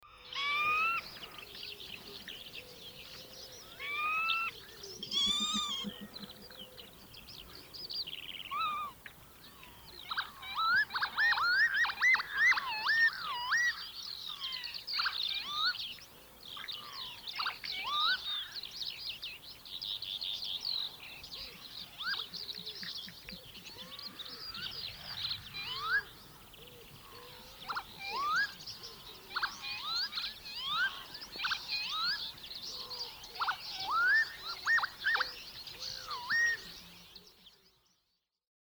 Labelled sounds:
Northern Lapwing (Vanellus vanellus)
- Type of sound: song
- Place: Stange, Hedmark, Norway
- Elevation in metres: 150
- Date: 2017-04-01 08:30